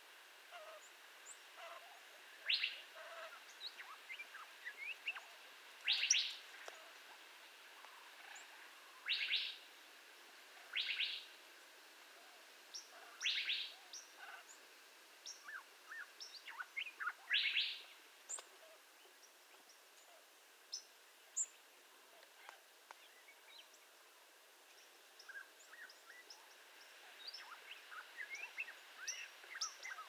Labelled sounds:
Curve-billed Thrasher (Toxostoma curvirostre)